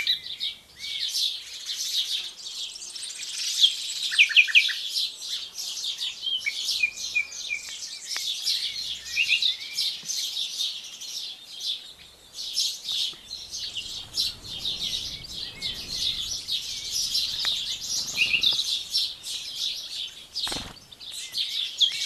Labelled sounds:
House Sparrow (Passer domesticus)